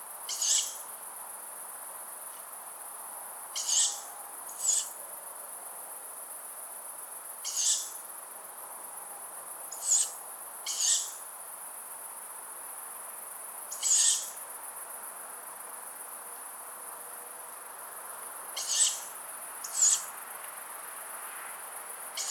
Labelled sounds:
Tawny Owl (Strix aluco)
- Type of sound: begging call